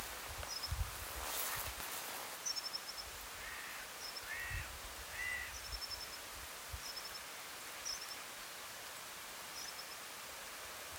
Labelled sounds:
Siberian Accentor (Prunella montanella)
- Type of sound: flight call
- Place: Rödkallen, Luleå Municipality, Norrbottens län, Sweden
- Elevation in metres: 10
- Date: 2020-10-11 07:01
- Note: Just before dawn, the bird started calling from a small reedbed and has just lifted and most likely started it's migration when recorded